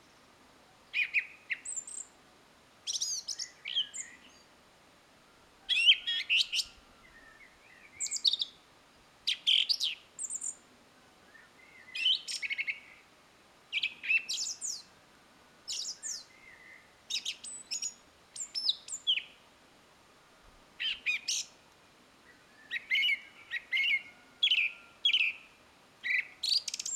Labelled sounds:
Song Thrush (Turdus philomelos)
- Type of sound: song